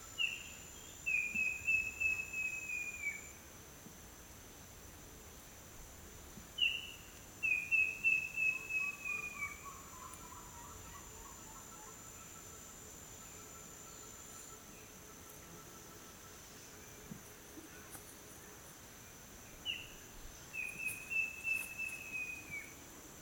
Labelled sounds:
Blue-breasted Kingfisher (Halcyon malimbica)
- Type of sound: song
- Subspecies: malimbica
- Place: Semuliki Forest NP, Uganda
- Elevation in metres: 700
- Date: 2023-07-06 17:00